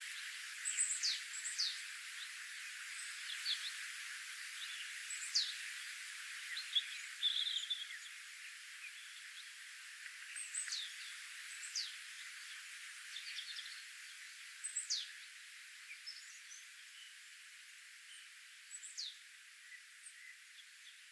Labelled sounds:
Marsh Tit (Poecile palustris)
- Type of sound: call
- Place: Neuburg-Schrobenhausen (near Neuburg), Oberbayern, Bayern, Germany
- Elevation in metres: 380
- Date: 2015-03-22 08:30
- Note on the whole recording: at rim of mixed forest in an 'snag-tree area'-- sound was trapped! ..."Vielen Dank an Maximilian R.!! -der meinen recorder Vorort Brachte" - 'probably long distance - call'